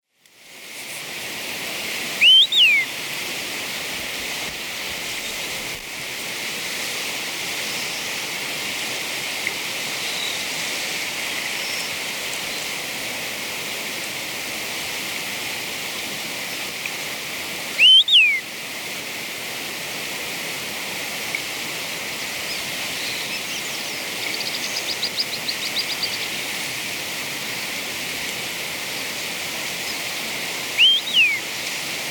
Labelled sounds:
Black-billed Shrike-Tyrant (Agriornis montanus)
- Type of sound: song
- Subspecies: solitaria
- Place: Cotopaxi: Hacienda Yanahurco, Ecuador
- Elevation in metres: 3600
- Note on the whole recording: Moore et al. 2013: Bird Sounds of Ecuador DVD Mid morning